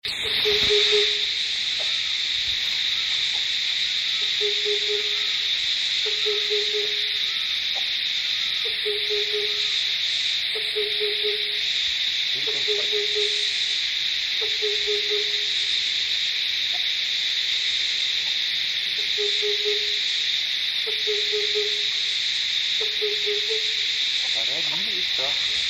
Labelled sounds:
Himalayan Cuckoo (Cuculus saturatus)
- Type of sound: call, song
- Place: Lava, Darjeeling, West Bengal, India
- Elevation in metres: 700
- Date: 2003-04-15 09:00